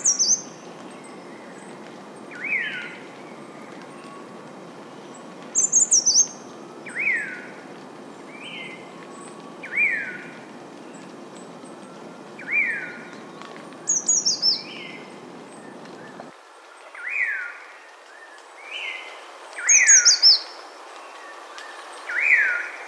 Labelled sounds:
Ashy-throated Warbler (Phylloscopus maculipennis)
- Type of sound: song